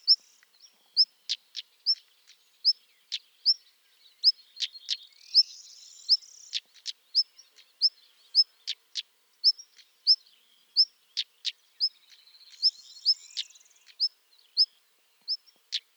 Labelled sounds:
European Stonechat (Saxicola rubicola)
- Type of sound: alarm call, call
- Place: Puimoisson, Alpes-de-Haute-Provence, Provence-Alpes-Côte d'Azur, France
- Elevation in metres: 650
- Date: 2018-06-17 06:30